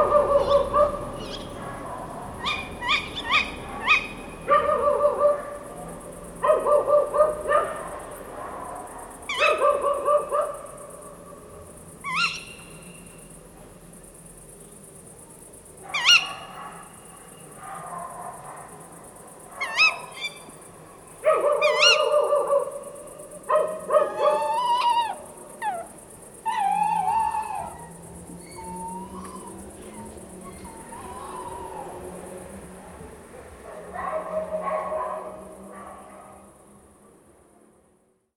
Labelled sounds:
Tawny Owl (Strix aluco)
- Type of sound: call